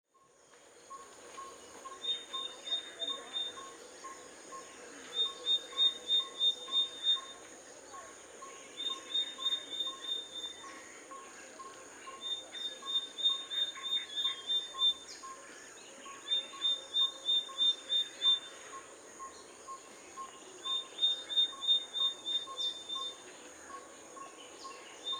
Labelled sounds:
Red-cheeked Wattle-eye (Platysteira blissetti)
- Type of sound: song
- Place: Atewa Farmbush, Sagyimase, Ghana
- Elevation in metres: 300
- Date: 2017-11-13 08:01